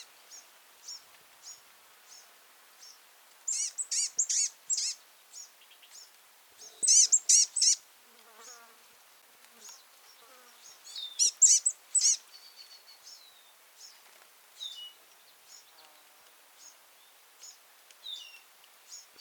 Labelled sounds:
Blue-grey Gnatcatcher (Polioptila caerulea)
- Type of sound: call